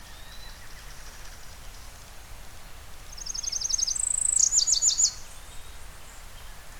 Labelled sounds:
Tropical Parula (Setophaga pitiayumi)
- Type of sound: song
- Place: Arraial do Cabo, Rio de Janeiro 0 -, Brazil
- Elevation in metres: 100
- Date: 2004-07-27 09:30